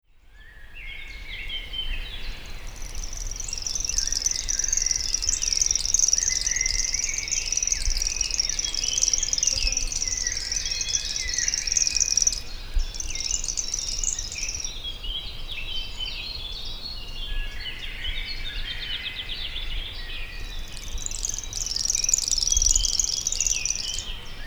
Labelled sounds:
Common Grasshopper Warbler (Locustella naevia)
- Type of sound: song
- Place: Naturpark Stromberg-Heuchelberg, Baden-Württemberg, Germany
- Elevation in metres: 300
- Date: 2015-04-26
- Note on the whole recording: Second singer in about 30 m distance. Clearing with young trees (both deciduous and coniferous). Early afternoon